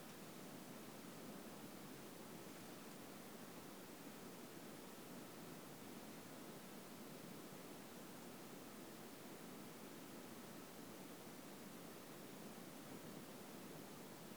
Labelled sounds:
Nahlaksia suphattra
- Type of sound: calling song